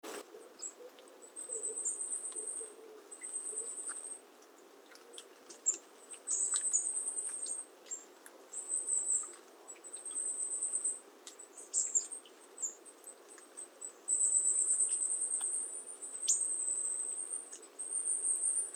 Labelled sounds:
Common Firecrest (Regulus ignicapilla)
- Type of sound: begging call, call
- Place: Augsburg, Siebentischwald, east of past Behringer Hof, Germany
- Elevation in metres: 500
- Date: 2017-07-23 07:00